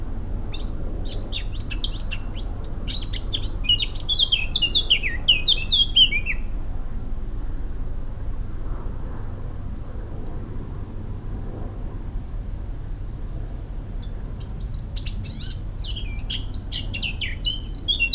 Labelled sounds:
Eurasian Blackcap (Sylvia atricapilla)
- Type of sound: song
- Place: Nago-torbole, Trentino, Trentino-Alto Adige, Italy
- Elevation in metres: 190
- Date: 2020-06-13 10:45
- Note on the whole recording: Leiern song